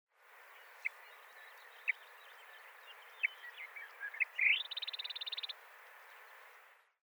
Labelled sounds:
Western Meadowlark (Sturnella neglecta)
- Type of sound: call
- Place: Tijuana Slough NWR, trail from south end of 5th street, Imperial Beach, California, United States
- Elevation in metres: 0
- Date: 2012-03-22 10:45